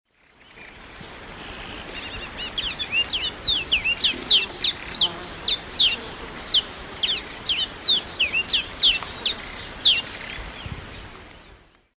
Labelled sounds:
Chestnut-bellied Seedeater (Sporophila castaneiventris)
- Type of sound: song
- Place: Napo: Río Hollín 17 road km NE Archidona, Ecuador
- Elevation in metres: 750